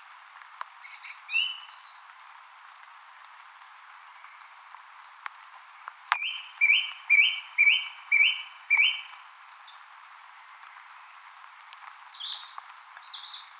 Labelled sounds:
Song Thrush (Turdus philomelos)
- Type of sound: song